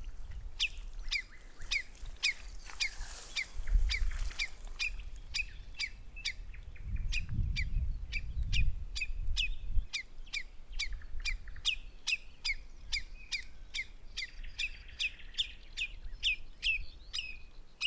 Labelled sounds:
Common Redshank (Tringa totanus)
- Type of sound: alarm call